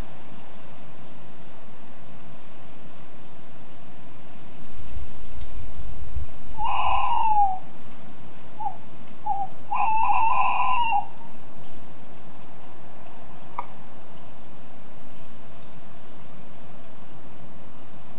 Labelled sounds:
Tawny Owl (Strix aluco)